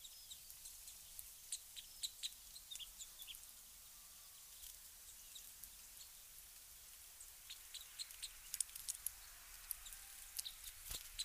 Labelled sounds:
Red Crossbill (Loxia curvirostra)